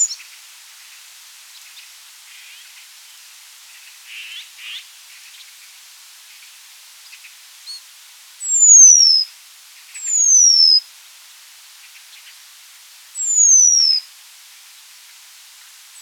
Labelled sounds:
Chinese Penduline Tit (Remiz consobrinus)
- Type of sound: song